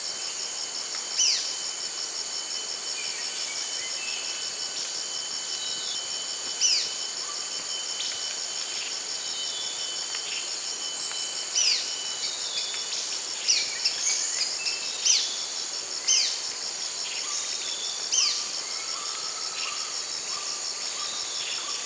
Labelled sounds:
Grey-and-buff Woodpecker (Hemicircus concretus)
- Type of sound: call
- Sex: male
- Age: adult
- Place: Sepilok Laut, Malaysia
- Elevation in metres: 40
- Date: 1982-12-30 07:30
- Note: In forest clearing, near mangroves